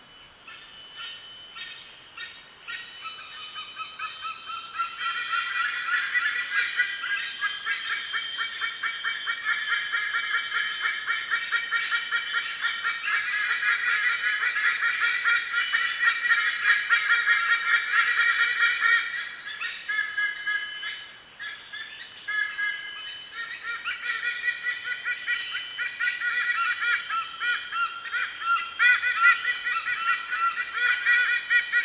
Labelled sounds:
White-bellied Sea Eagle (Haliaeetus leucogaster)
- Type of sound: call, flight call
- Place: Penang Island (near Tanjung Bungah), Pulau Pinang, Malaysia
- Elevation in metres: 50
- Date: 2020-02-09 15:00
- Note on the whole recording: secondary growth forest